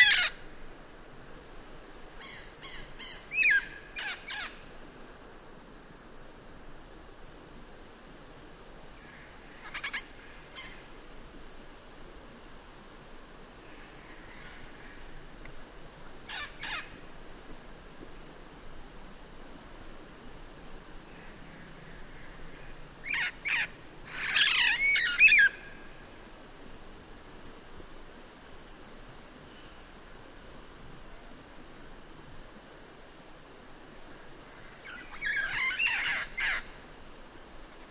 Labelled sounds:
Red-crowned Amazon (Amazona viridigenalis)
- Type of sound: song